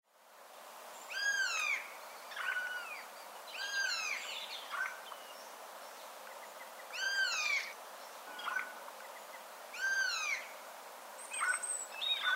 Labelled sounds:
Eurasian Jay (Garrulus glandarius)
- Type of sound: song
- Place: K85-Fp10, Meijendel, Wassenaar, ZH, Netherlands
- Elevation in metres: 5
- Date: 2012-03-15 10:15
- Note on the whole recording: Two birds. The first one, with a buzzard-like call, soon moves farther away but stays faintly audible. The other makes various weird sounds, including clicks. Recording distance to the second bird ca 30 m. [52.121, 4.340]